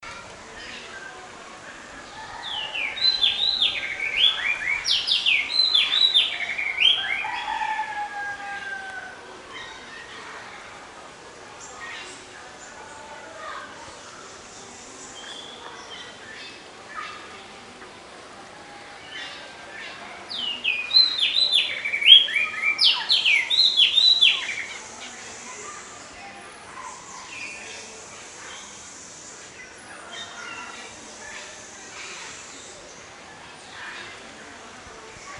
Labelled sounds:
Dohrn's Warbler (Sylvia dohrni)
- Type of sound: song
- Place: Santo António, Pagué, Príncipe, Sao Tome
- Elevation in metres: 170
- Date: 2016-07-01 09:00